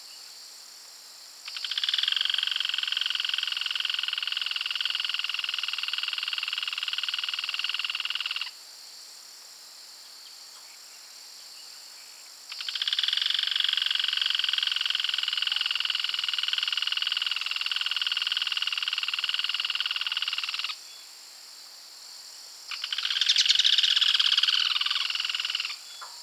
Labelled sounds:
Yellow-chinned Spinetail (Certhiaxis cinnamomeus)
- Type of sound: duet, song
- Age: adult
- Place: Rio Preto, Itanhaém, São Paulo, Brazil
- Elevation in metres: 10
- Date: 1994-08-27 12:30
- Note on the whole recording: DCB 051-7